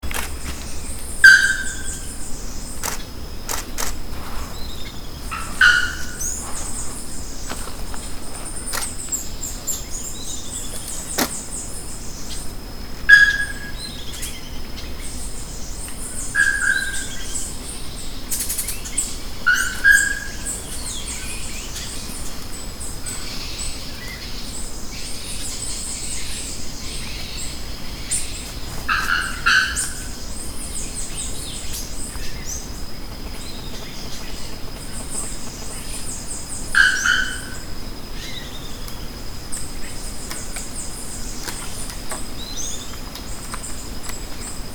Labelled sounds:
Bare-throated Bellbird (Procnias nudicollis)
- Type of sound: call
- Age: juvenile
- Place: Bertioga, Bertioga, São Paulo, Brazil
- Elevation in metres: 10
- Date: 2019-07-23 10:30